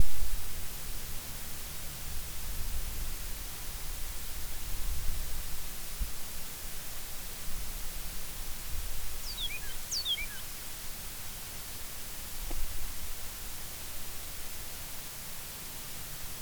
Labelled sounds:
Northern Cardinal (Cardinalis cardinalis)
- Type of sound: song
- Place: Warbler Vista, Balcones Canyonlands National Wildlife Refuge, TX, United States
- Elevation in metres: 363
- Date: 2016-05-28 18:03
- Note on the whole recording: Recording edits: normalized to -1.0 db. Removed narration and disruptive sounds